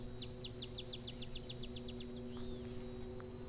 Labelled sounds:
Olive Sparrow (Arremonops rufivirgatus)
- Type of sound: song
- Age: adult
- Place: Llera de Canales, Tamaulipas, Mexico
- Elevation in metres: 260
- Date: 2021-07-08 09:18